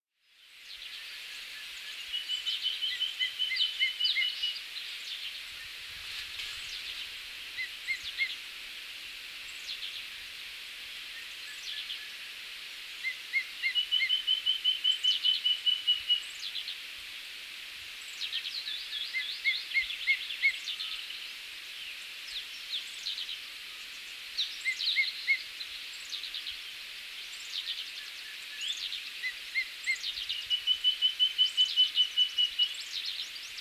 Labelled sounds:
Rufous-breasted Antpitta (Grallaricula leymebambae)
- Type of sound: song
- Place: Carpish Tunnel, Huánuco, Peru
- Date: 2008-07-31 08:15
- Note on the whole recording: ID certainty 100%. (Archiv. tape 534 side A track 98 seq. A)